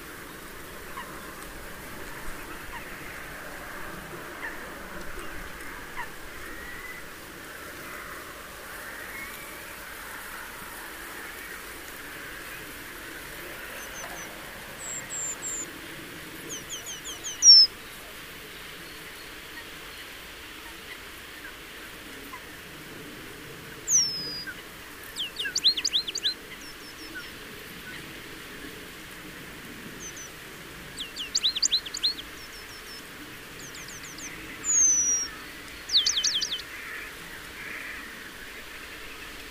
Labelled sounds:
Eurasian Penduline Tit (Remiz pendulinus)
- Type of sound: song